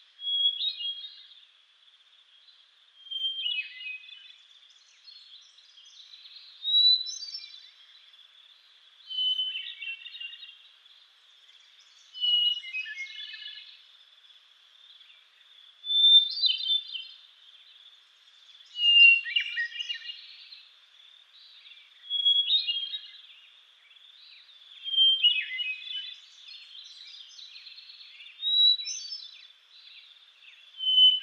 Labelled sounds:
Hermit Thrush (Catharus guttatus)